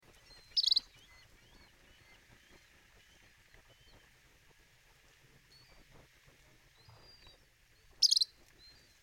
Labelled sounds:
Tropical Kingbird (Tyrannus melancholicus)
- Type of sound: call
- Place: Santa María Xadani, Santa María Xadani, Oaxaca, Mexico
- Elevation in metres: 0
- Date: 2021-12-17 09:00